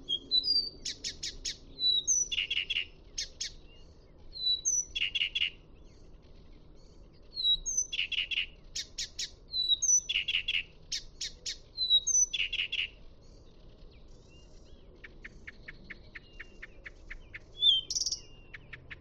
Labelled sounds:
Blyth's Reed Warbler (Acrocephalus dumetorum)
- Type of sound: song